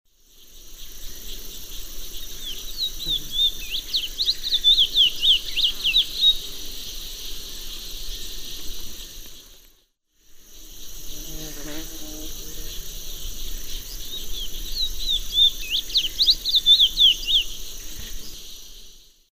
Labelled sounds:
Chestnut-bellied Seed Finch (Sporophila angolensis)
- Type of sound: song
- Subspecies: torrida
- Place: Napo: Río Hollín 17 road km NE Archidona, Ecuador
- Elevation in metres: 750